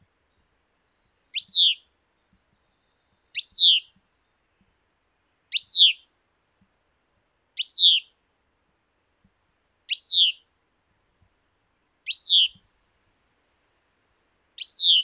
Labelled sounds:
Bicknell's Thrush (Catharus bicknelli)
- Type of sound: call